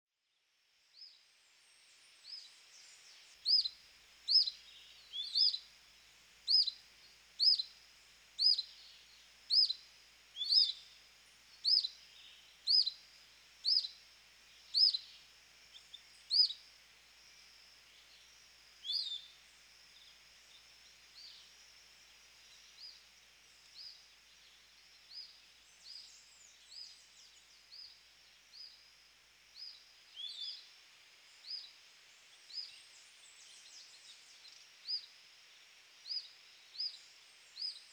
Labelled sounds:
Rough-legged Tyrannulet (Phyllomyias burmeisteri)
- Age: adult
- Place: APA Alto Iguaçu, ReBio Tinguá, Xerém, Duque de Caxias, RJ, Brazil
- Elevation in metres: 60
- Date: 2020-11-06 08:21